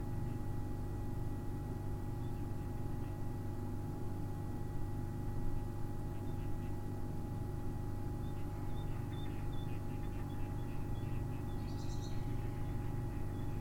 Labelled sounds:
Gadwall (Mareca strepera)
- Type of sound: nocturnal flight call
- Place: Kinnaird Castle, near Brechin, United Kingdom
- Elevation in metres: 20
- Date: 2020-04-30 04:00